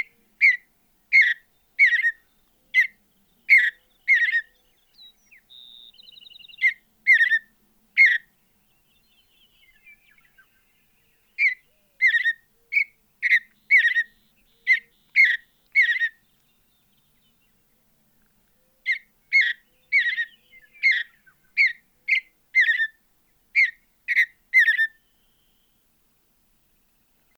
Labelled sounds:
Mountain Bluebird (Sialia currucoides)
- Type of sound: dawn song